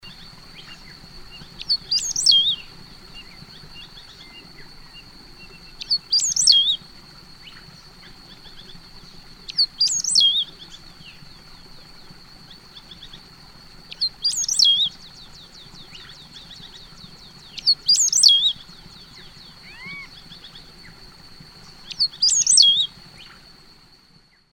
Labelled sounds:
Pampa Finch (Embernagra platensis)
- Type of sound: song
- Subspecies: platensis
- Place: Parque Nacional Serra da Canastra, São Roque de Minas, MG, Brazil
- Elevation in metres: 1350
- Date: 2002-10-31 05:42
- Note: Source of Rio S‹o Francisco. Patch of forest in grassland